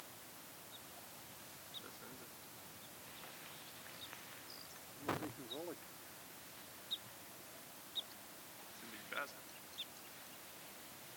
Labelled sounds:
Parrot Crossbill (Loxia pytyopsittacus)
- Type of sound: flight call
- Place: Arrondissement Antwerpen (near Kalmthout), Antwerp, Flanders, Belgium
- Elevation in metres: 20
- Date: 2022-10-25 10:00